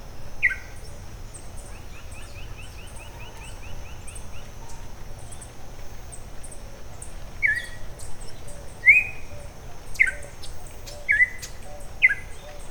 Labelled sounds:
Black-striped Sparrow (Arremonops conirostris)
- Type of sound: song